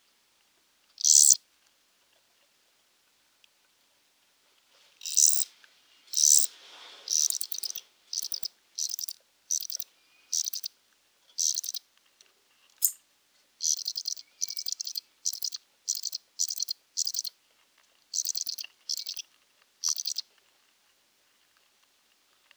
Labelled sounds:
Eastern Cricket (Modicogryllus frontalis)
- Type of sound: calling song
- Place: Arrondissement de Colmar-Ribeauvillé (near Eguisheim), Haut-Rhin, Grand Est, France
- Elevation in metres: 190
- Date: 2023-07-29 18:00